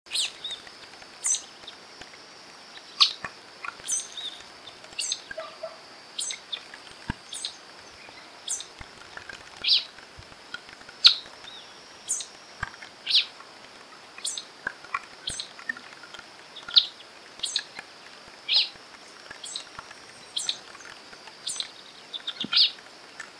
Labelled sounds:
Ruby-crowned Tanager (Tachyphonus coronatus)
- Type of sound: song
- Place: Vila residencial usina GPS Copel, Antonina, Paraná, Brazil
- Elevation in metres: 130
- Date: 2017-12-06 14:39